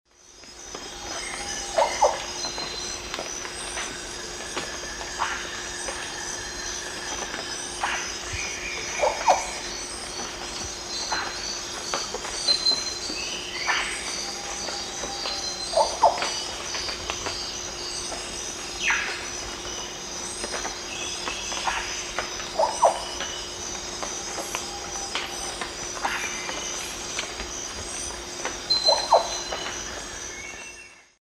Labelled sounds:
Casqued Oropendola (Cacicus oseryi)
- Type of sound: call, calls
- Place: Napo: 'Gareno (Guaponi) Lodge', Ecuador
- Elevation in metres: 480